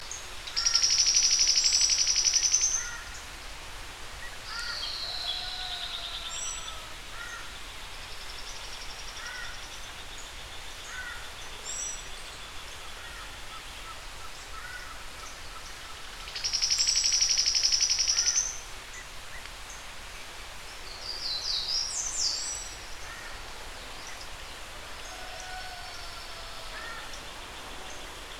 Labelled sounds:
Sharp-billed Treehunter (Heliobletus contaminatus)
- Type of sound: song
- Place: Sao Francisco de Paula, Rio Grande do Sul, Brazil
- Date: 2005-08-05 07:30
- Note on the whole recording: ID certainty 100%. (Archiv. tape 380 side B track 15 seq. A)